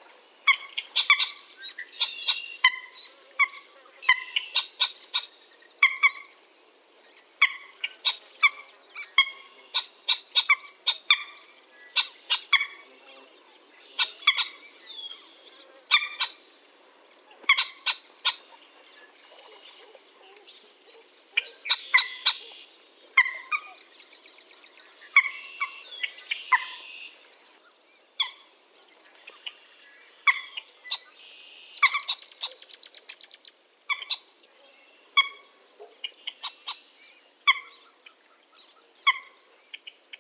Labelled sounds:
Common Gallinule (Gallinula galeata)
- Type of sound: call